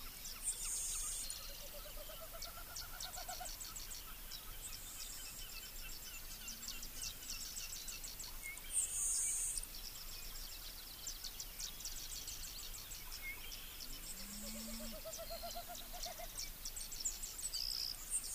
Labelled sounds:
Yellow Rail (Coturnicops noveboracensis)
- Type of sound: song